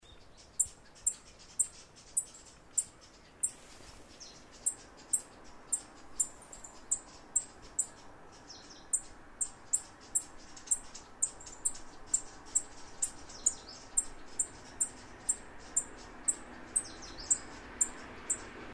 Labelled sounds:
Black-faced Bunting (Emberiza spodocephala)
- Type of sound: call
- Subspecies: personata
- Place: Yakushima-chō, Kagoshima-ken, Japan
- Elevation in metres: 70
- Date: 2015-03-24 05:33